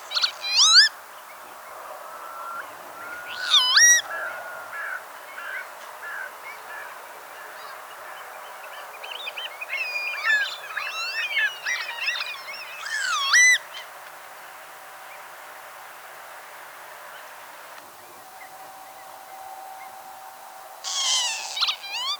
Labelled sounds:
Northern Lapwing (Vanellus vanellus)